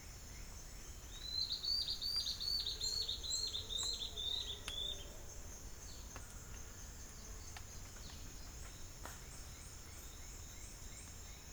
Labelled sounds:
Spotted Antbird (Hylophylax naevioides)
- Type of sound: song